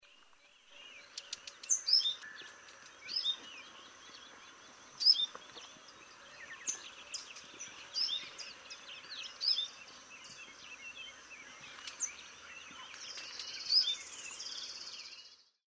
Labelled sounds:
Collared Sunbird (Hedydipna collaris)
- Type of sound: call
- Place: Mkhuze Game Reserve, Kwazulu-Natal, South Africa
- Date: 2014-11-05 07:00